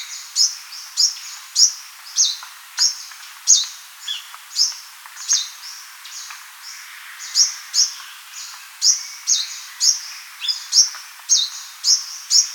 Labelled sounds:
White-tailed Crested Flycatcher (Elminia albonotata)
- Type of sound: call